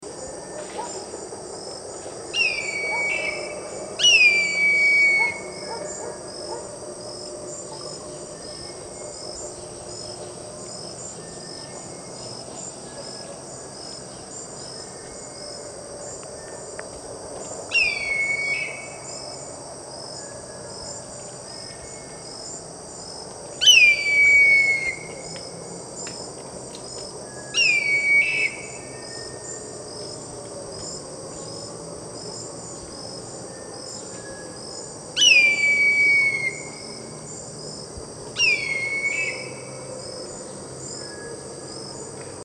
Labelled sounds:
Slate-colored Hawk (Buteogallus schistaceus)
- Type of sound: call
- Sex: female, male
- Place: Ramal do Noca, Rio Branco, Acre, Brazil
- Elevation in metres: 200
- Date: 2018-07-06 07:00